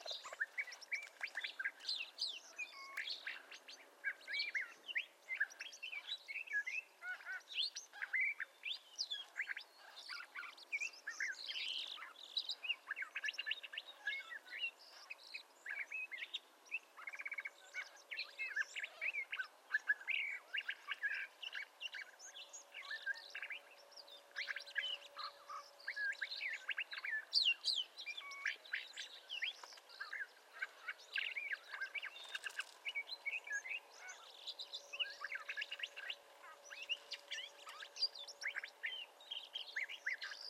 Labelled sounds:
Curve-billed Thrasher (Toxostoma curvirostre)